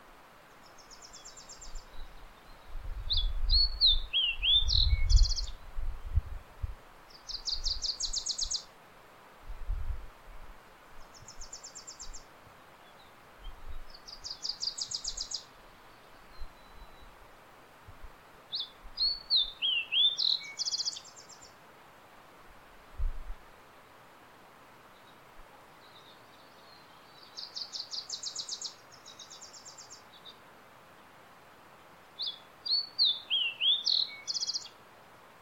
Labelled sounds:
Sooty Fox Sparrow (Passerella unalaschcensis)
- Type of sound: song
- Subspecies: sinuosa
- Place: Gold Mint Trailhead, Hatcher Pass, near Palmer, Alaska, United States
- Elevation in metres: 550
- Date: 2017-05-28 08:45
- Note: sinuosa 2 for this day